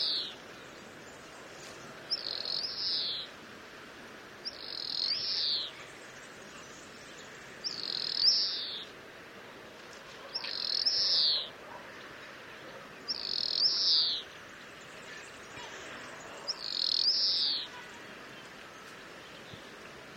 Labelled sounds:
European Greenfinch (Chloris chloris)